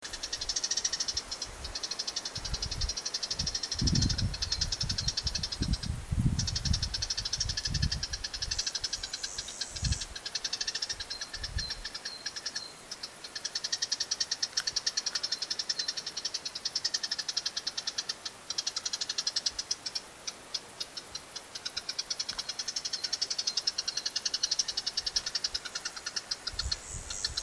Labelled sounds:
Eastern Subalpine Warbler (Curruca cantillans)
- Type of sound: alarm call
- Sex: male
- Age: adult
- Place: Lefkada, Ionian Islands, Decentralized Administration of Peloponnese, Western Greece and the Ionian, Greece
- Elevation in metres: 300
- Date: 2022-06-04 09:00
- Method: in the hand